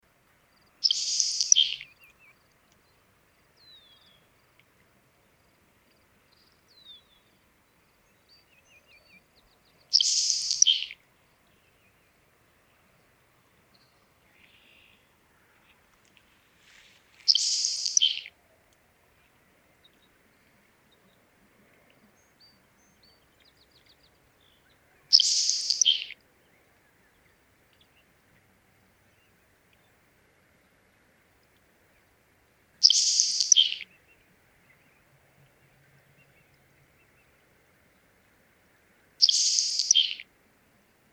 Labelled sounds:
Nelson's Sparrow (Ammospiza nelsoni)
- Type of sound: song
- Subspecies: subvirgata
- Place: Scarborough Marsh, Cumberland Co., Maine, United States
- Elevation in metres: 0
- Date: 2010-06-11 19:00